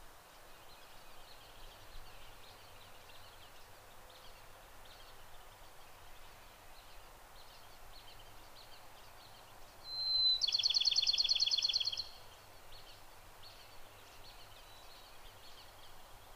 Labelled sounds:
Bachman's Sparrow (Peucaea aestivalis)
- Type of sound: song